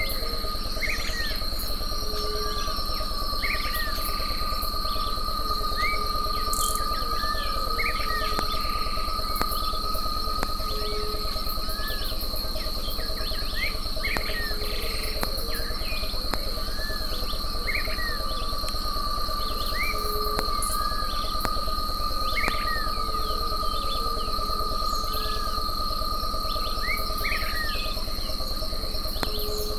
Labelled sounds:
Swainson's Flycatcher (Myiarchus swainsoni)
- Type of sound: dawn song